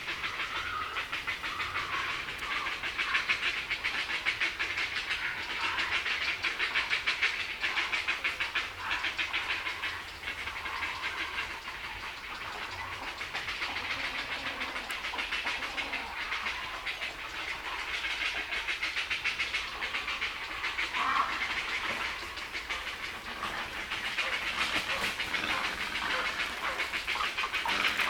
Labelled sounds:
Grey Heron (Ardea cinerea)